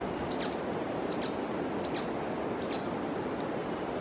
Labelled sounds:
Golden-crowned Flycatcher (Myiodynastes chrysocephalus)
- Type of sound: song
- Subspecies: minor
- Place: V/Patoyaco San Francisco, Putumayo, Colombia
- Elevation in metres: 1900
- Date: 2015-11-24 09:30